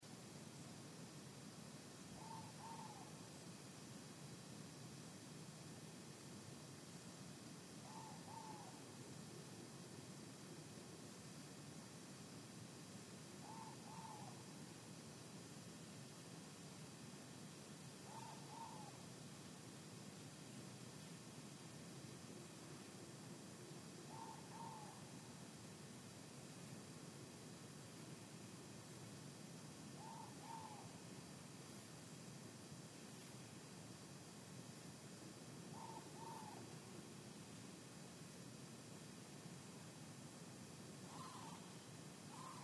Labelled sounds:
Ivory-breasted Pitta (Pitta maxima)
- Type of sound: song
- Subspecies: morotaiensis
- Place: Morotai, km6 ne of Sidowa, North Maluku, Indonesia
- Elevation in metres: 420
- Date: 2014-09-08 10:06
- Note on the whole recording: Pair 3